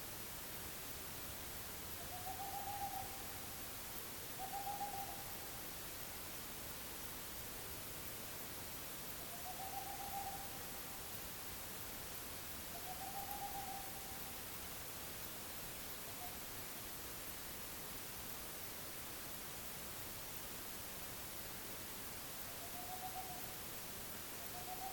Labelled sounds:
Boreal Owl (Aegolius funereus)